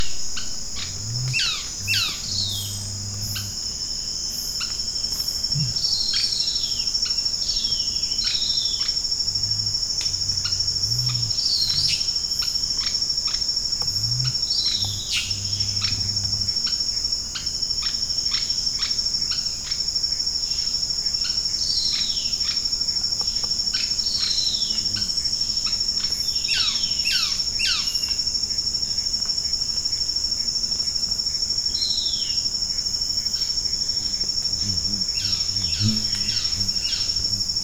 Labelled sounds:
Ochre-bellied Flycatcher (Mionectes oleagineus)
- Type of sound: song
- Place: Puesto Militar de Abuna, Pando, BO, Bolivia
- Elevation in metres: 150
- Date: 2005-11-07 07:33
- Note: track T337. Habitat: Secondary, disturbed riverine forest. Weather: Overcast. Perch height: 10m. Distance to observer: 3m. Id-ed by: Voice+Sight. Sex of main vocalizer: M. Number vocalizing: 1